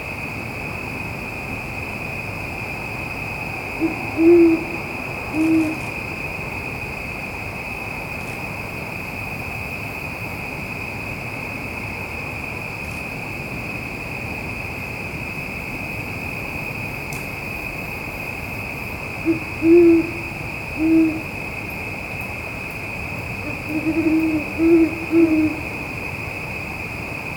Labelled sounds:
Great Horned Owl (Bubo virginianus)
- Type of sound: call